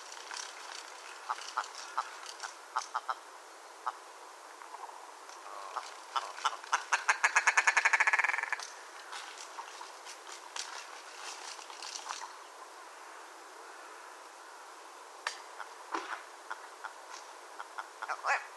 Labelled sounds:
Willow Ptarmigan (Lagopus lagopus)